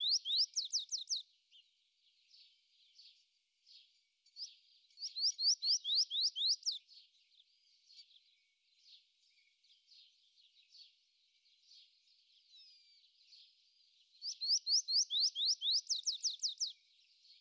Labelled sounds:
Cinnamon-rumped Seedeater (Sporophila torqueola)
- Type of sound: song
- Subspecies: torqueola
- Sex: male
- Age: adult
- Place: Oaxaca, San Augustin Etla, terreno de Golf, Mexico
- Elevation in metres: 1700
- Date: 2020-06-14 10:30